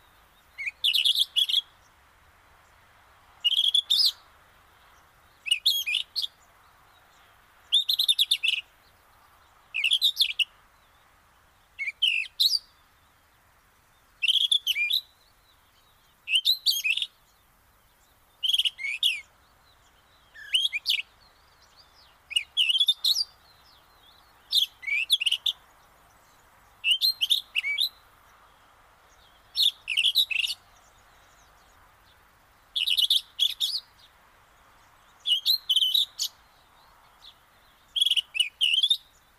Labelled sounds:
Rufous-tailed Scrub Robin (Cercotrichas galactotes)
- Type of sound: song